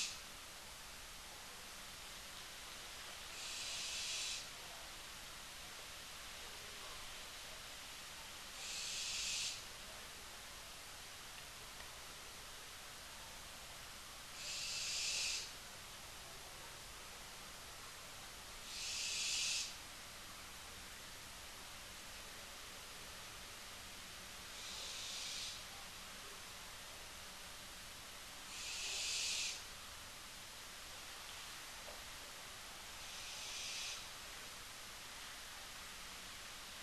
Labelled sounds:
Western Barn Owl (Tyto alba)
- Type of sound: begging call